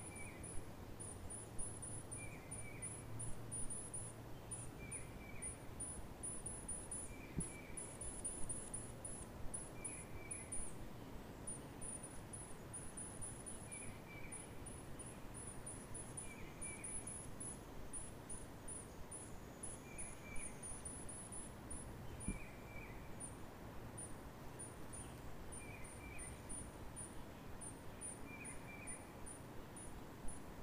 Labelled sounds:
Tufted Titmouse (Baeolophus bicolor)